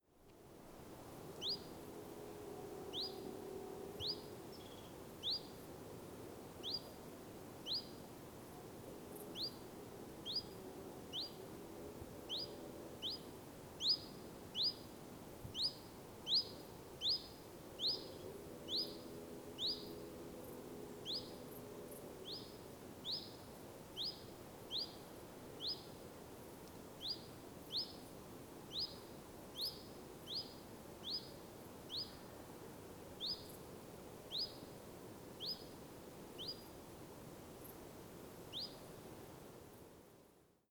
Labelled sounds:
Common Chiffchaff (Phylloscopus collybita)
- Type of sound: call
- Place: Gmina Wyry (near Wyry), Powiat mikołowski, Śląskie, Poland
- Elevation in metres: 260
- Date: 2020-09-10 18:53
- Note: Mixed forest, MKE 600, ZOOM H5